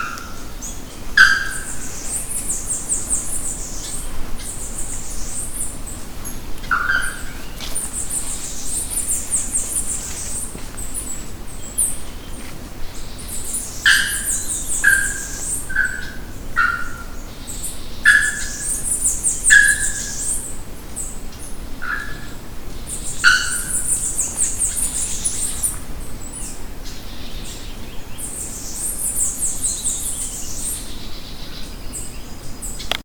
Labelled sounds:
Bare-throated Bellbird (Procnias nudicollis)
- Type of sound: call